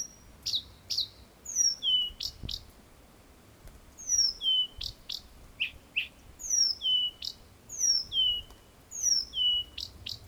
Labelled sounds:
Blyth's Reed Warbler (Acrocephalus dumetorum)
- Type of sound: song